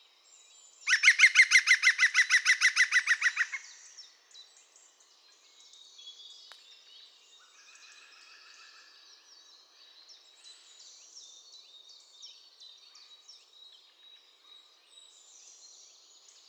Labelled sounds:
European Green Woodpecker (Picus viridis)